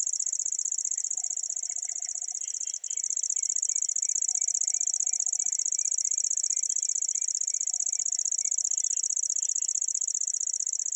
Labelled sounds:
Lanceolated Warbler (Locustella lanceolata)
- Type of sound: song